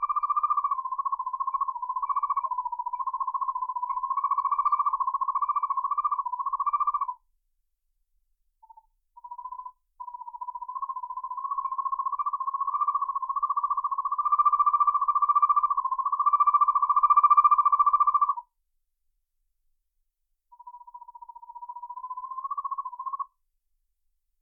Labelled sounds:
Buff-fronted Owl (Aegolius harrisii)
- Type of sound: song